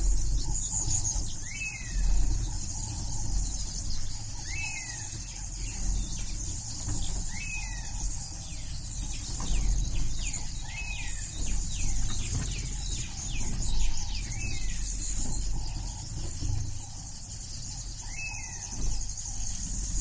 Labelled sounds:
African Harrier-Hawk (Polyboroides typus)
- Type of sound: call